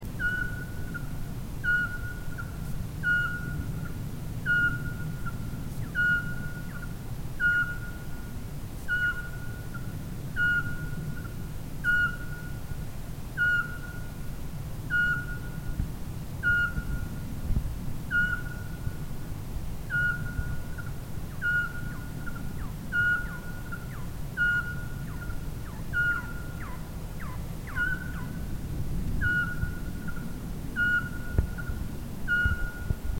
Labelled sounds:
Eurasian Pygmy Owl (Glaucidium passerinum)
- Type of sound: call, song
- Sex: female, male
- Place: Joux de la Limasse, Switzerland
- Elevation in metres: 1200
- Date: 2011-01-26 17:15